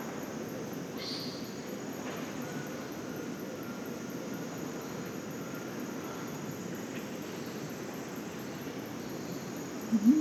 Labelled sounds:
Pinon's Imperial Pigeon (Ducula pinon)
- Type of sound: song